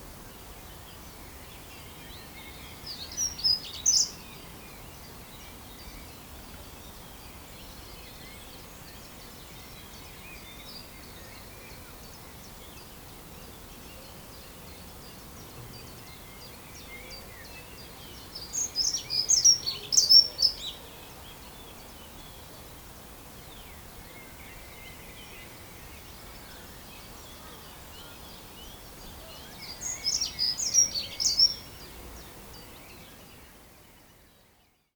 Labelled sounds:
Dunnock (Prunella modularis)
- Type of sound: song